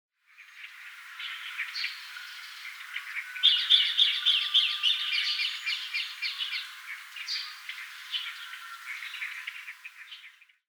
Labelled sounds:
Light-vented Bulbul (Pycnonotus sinensis)
- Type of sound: call, song
- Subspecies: sinensis
- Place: Tianlin Community, Shanghai, China
- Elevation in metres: 10
- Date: 2021-03-25 08:00